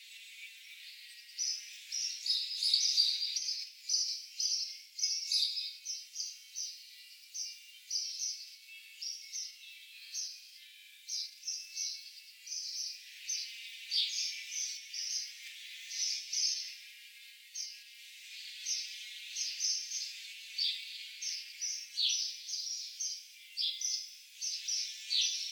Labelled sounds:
House Sparrow (Passer domesticus)